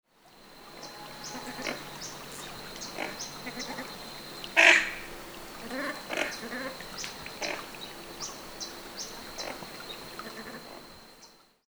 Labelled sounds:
Brazilian Merganser (Mergus octosetaceus)
- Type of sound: chamado
- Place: Rio Santo Antônio, Sao Roque de Minas-MG, Minas Gerais, Brazil
- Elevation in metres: 750
- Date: 2017-07-19 10:15
- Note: remarks:Macho e fêmea adulto; habitat:Cerrado - Mata Ciliar; recorder:Sony PCM-M10; microphone:Sennheiser ME-066; volume setting:7.; weather:Ensolarado